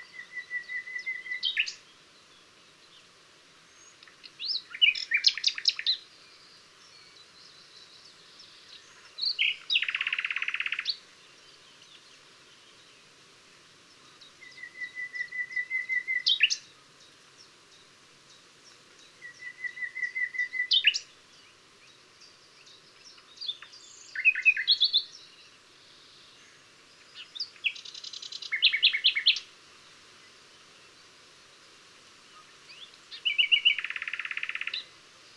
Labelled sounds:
Common Nightingale (Luscinia megarhynchos)
- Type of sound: song